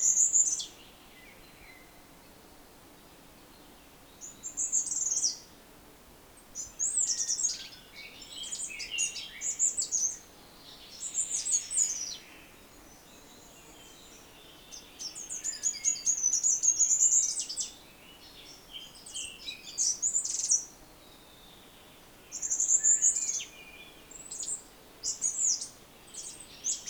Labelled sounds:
Goldcrest (Regulus regulus)
- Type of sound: song